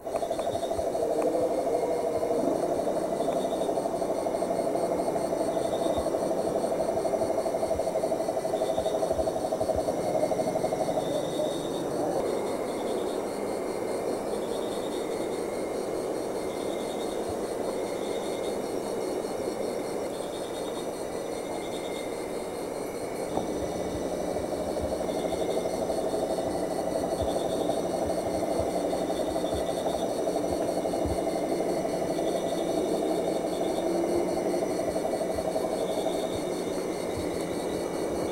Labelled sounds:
Lesser Nighthawk (Chordeiles acutipennis)
- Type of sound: song
- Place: Bonampak, Chiapas, Mexico
- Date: 2003-04-10 19:30
- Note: ID certainty 70%. (Archiv. tape 165 side B track 27 seq. A)